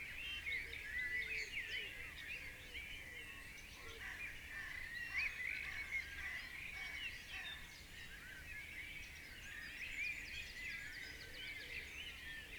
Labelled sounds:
Carrion Crow (Corvus corone)
- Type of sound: call